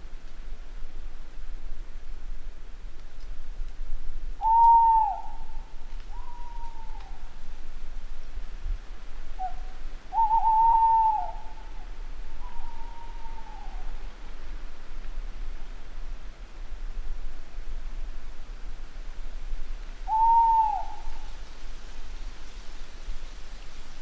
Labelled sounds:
Tawny Owl (Strix aluco)
- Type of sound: song